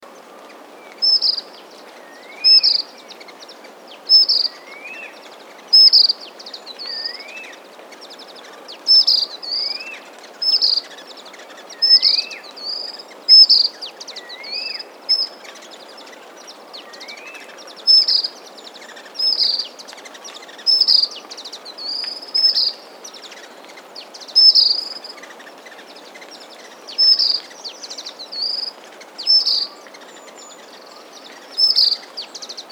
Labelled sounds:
Brown-throated Fulvetta (Fulvetta ludlowi)
- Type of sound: call
- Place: Mishmi Hills nr Muyudia Pass, Arunachal Pradesh, India
- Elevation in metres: 2600
- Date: 2013-04-08 08:20
- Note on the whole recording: Same individuals on XC157607. Chattering as they fed